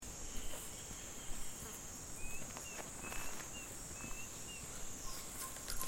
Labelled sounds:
Klaas's Cuckoo (Chrysococcyx klaas)
- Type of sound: song
- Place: Mbam et Djerem National Park, second camp, forest transect, ecotone savanna-forest, Cameroon
- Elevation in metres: 800
- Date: 2019-03-06 08:30
- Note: Male heard on the ecotone savanna -gallery forest , no idea about the stratum. Recording distance was aprox 20 meters for me